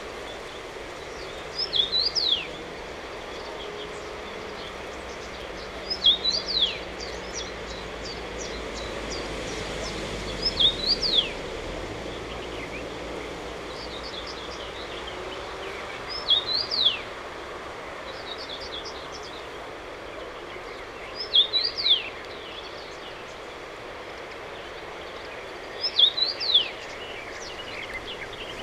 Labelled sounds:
Common Rosefinch (Carpodacus erythrinus)
- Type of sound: song
- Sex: male
- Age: adult
- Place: Gravelines, Nord, Hauts-de-France, France
- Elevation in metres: 0
- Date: 2020-05-24 10:00